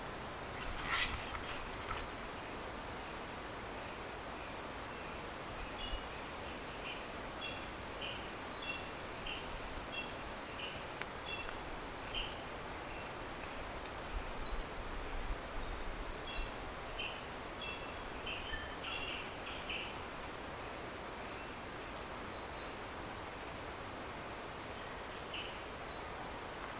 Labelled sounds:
Pygmy Flycatcher (Ficedula hodgsoni)
- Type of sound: song
- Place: Liwagu River trail, Mount Kinabalu, Sabah, Borneo, Malaysia
- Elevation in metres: 1700
- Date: 2020-03-13 08:45